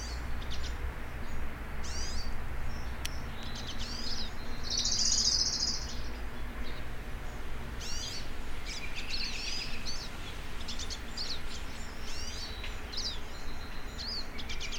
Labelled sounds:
Pine Siskin (Spinus pinus)
- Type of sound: song